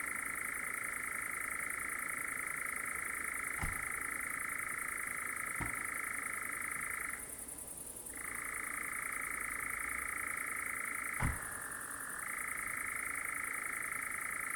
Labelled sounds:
European Nightjar (Caprimulgus europaeus)
- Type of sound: song